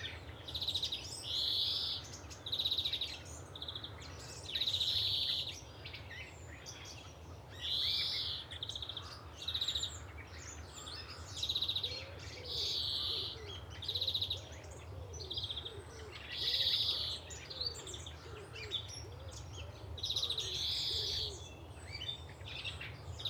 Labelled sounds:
European Greenfinch (Chloris chloris)